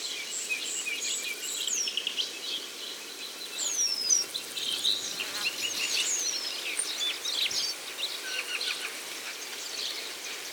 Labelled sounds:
White-crowned Penduline Tit (Remiz coronatus)
- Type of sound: call